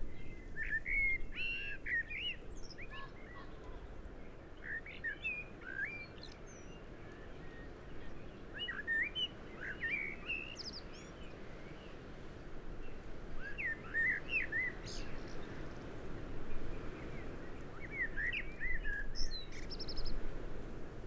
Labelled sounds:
Common Blackbird (Turdus merula)
- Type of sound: song